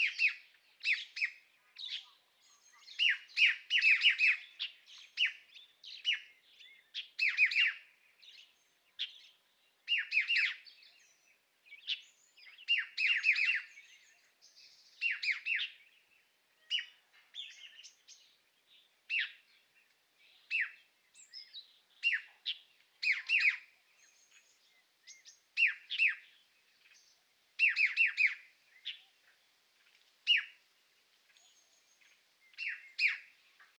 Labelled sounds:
Masked Laughingthrush (Pterorhinus perspicillatus)